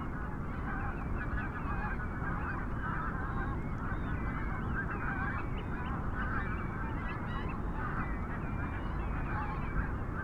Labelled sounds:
Pink-footed Goose (Anser brachyrhynchus)